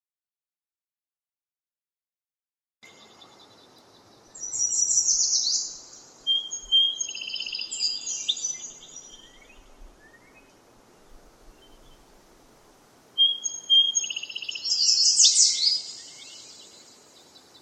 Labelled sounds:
American Yellow Warbler (Setophaga aestiva)
- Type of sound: aberrant, song
- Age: adult
- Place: Ellery (near Jamestown), Chautauqua County, New York, United States
- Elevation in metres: 400
- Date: 2020-06-24 06:00
- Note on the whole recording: The bird sang normally part of the time, but "off" most of the time. I did not see the bird so I can't be sure of its species. The only other possibilities are Chestnut-sided Warbler or American Redstart in my opinion. Normalized to -3db. High Pass filter at 250hz. Light Noise Reduction Used. Background Species: Song Sparrow, Northern Cardinal, Veery, Red-winged Blackbird, Mourning Dove, American Crow